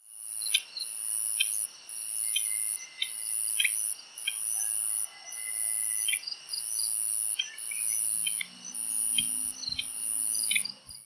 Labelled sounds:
Radde's Warbler (Phylloscopus schwarzi)
- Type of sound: call
- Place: Vang Vieng, Vientiane Province, Laos
- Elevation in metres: 240
- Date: 2023-12-13 07:00